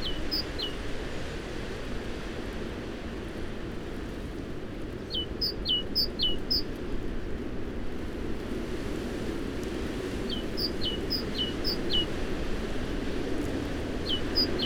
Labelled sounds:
Great Tit (Parus major)
- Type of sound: call